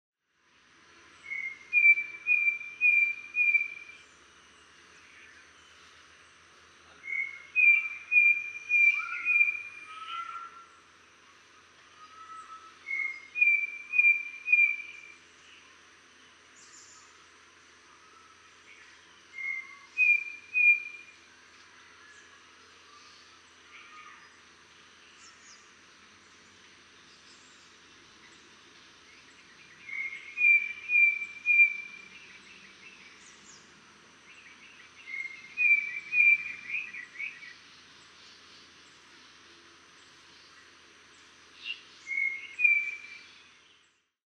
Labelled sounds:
White-bellied Drongo (Dicrurus caerulescens)